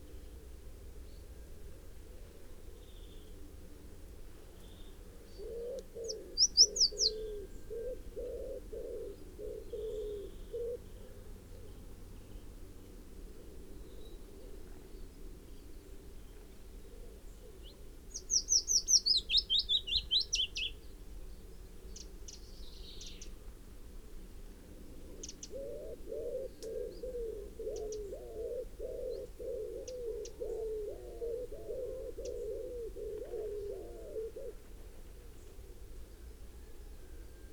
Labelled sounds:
Willow Warbler (Phylloscopus trochilus)
- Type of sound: song